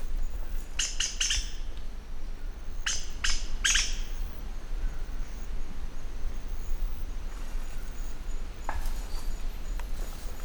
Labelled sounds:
Saffron Toucanet (Pteroglossus bailloni)
- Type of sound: call
- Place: Macarani, Bahia, Brazil
- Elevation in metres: 320
- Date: 2016-09-25 17:00